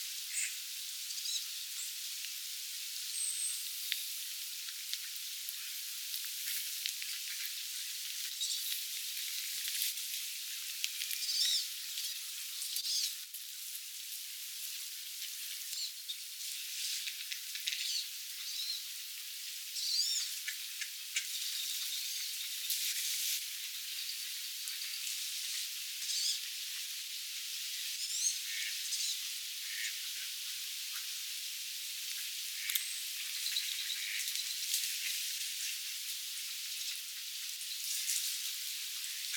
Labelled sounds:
Wood Duck (Aix sponsa)
- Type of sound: call